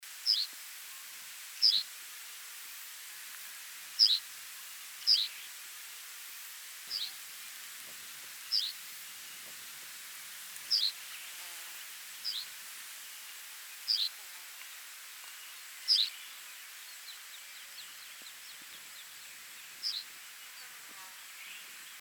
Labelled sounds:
Malindi Pipit (Anthus melindae)
- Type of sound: call
- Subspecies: melindae
- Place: northern Arabuko-Sokoke grass area, Malindi, Kilifi County (approx loc), Kenya
- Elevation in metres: 80
- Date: 2018-12-03 10:50
- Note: Sitting on top of a song post